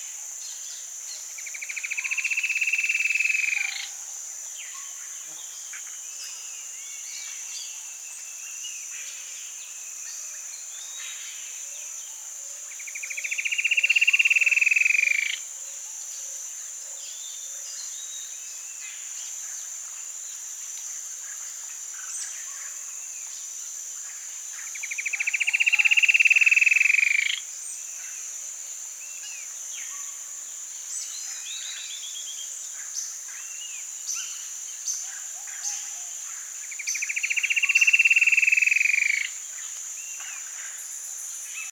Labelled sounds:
Leaden Antwren (Myrmotherula assimilis)
- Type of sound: song